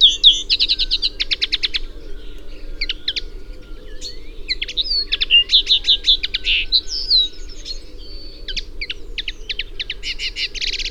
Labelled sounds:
Common Linnet (Linaria cannabina)
- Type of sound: song